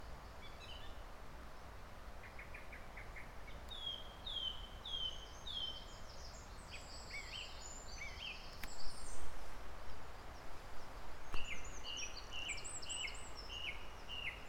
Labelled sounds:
Song Thrush (Turdus philomelos)
- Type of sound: song
- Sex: male
- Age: adult
- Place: Great Britain (near Hathersage), Derbyshire, England, United Kingdom
- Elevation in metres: 320
- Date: 2020-07-15 07:30
- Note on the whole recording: Recorded on a Tascam DR-05X